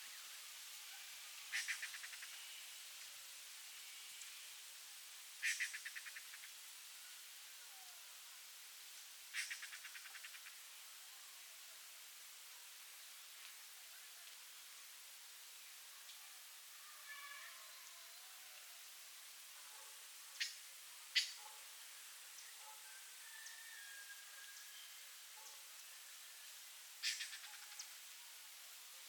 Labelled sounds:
Band-backed Wren (Campylorhynchus zonatus)
- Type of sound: call
- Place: Colosó, Sucre, Colombia
- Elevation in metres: 140
- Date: 2017-02-21 17:00
- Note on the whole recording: Recording edited for clarity. Habitat is a forest arroyo with currently low water flow